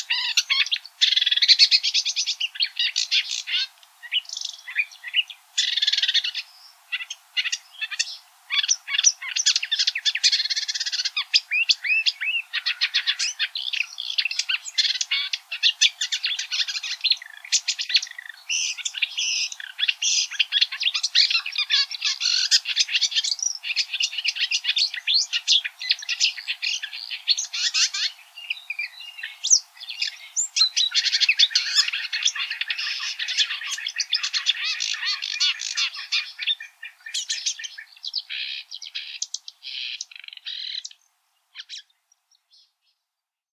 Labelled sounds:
Marsh Warbler (Acrocephalus palustris)
- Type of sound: song